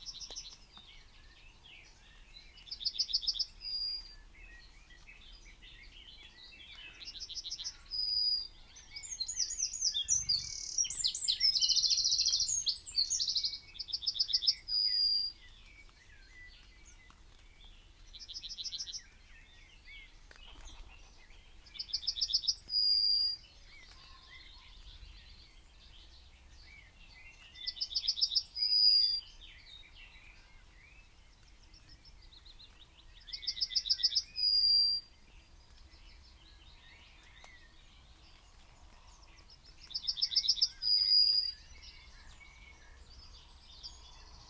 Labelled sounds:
Yellowhammer (Emberiza citrinella)
- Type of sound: song
- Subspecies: citrinella
- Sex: male
- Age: adult
- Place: Ryedale District, (near West Lutton), North Yorkshire, England, United Kingdom
- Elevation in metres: 100
- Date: 2020-05-04 06:30
- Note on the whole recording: Yellowhammer song ... pre-amped mics in a SASS on tripod to Olympus LS 14 ... not filtered ... background noise ... taken from extended recording ... moisture falling from branches